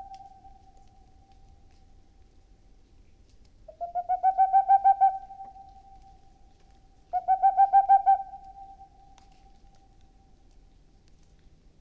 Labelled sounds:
Boreal Owl (Aegolius funereus)
- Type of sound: song